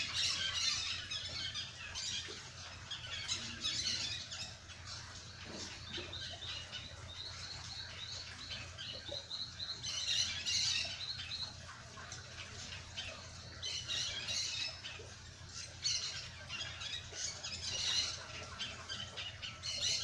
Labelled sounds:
Orange-chinned Parakeet (Brotogeris jugularis)
- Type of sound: song